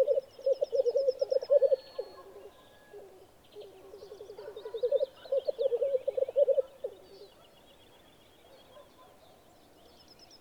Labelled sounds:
Black Grouse (Lyrurus tetrix)
- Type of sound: song